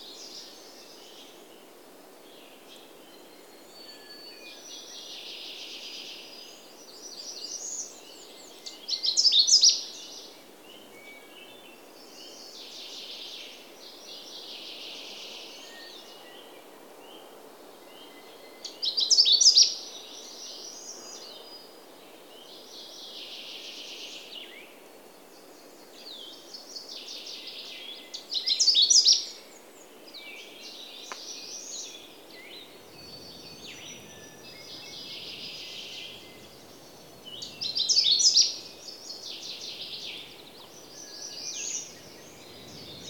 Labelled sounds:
Canada Warbler (Cardellina canadensis)
- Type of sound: song